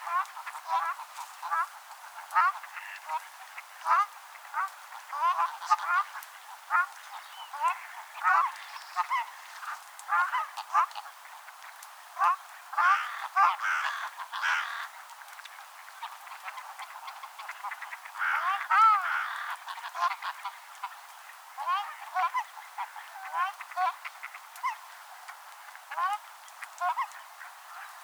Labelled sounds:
Ruddy Shelduck (Tadorna ferruginea)
- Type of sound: call
- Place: Chablais de Cudrefin, VD, Switzerland
- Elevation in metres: 420
- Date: 2022-10-17 17:30